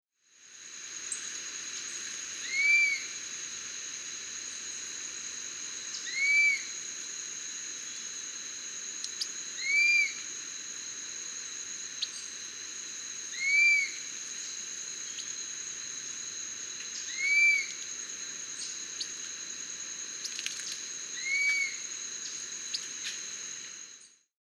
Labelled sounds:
Dusky-capped Flycatcher (Myiarchus tuberculifer)
- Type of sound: call
- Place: Las Heliconias Lodge, Alajuela, Costa Rica
- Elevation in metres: 800
- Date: 2010-03-24 16:20